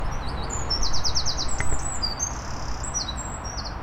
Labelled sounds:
Eurasian Wren (Troglodytes troglodytes)
- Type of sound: song
- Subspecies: troglodytes
- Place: Great Britain (near Cardiff), Cardiff, Wales, United Kingdom
- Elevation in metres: 10
- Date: 2017-06-29 10:00